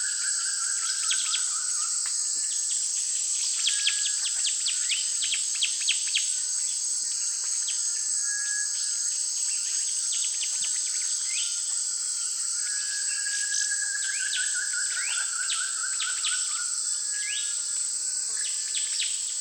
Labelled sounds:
Yellow-green Grosbeak (Caryothraustes canadensis)